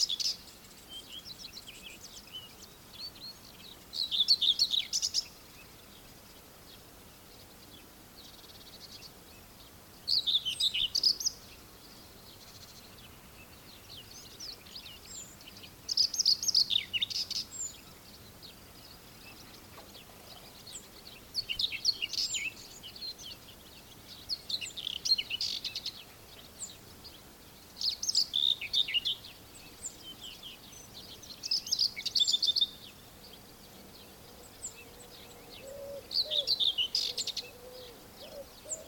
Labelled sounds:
Common Whitethroat (Curruca communis)
- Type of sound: song